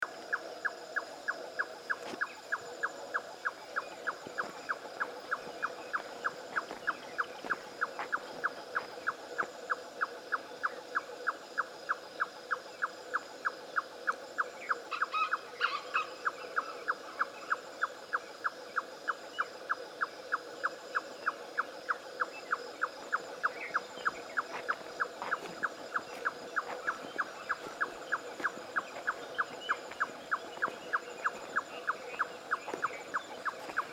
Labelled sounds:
Jungle Nightjar (Caprimulgus indicus)
- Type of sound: call
- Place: Western ghats, Pune, India
- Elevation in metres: 700
- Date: 2013-04-21 05:30